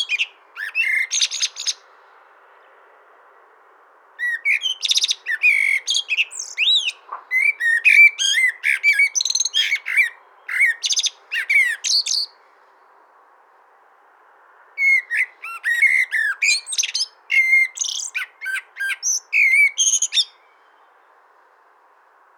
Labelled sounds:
Common Blackbird (Turdus merula)
- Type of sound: song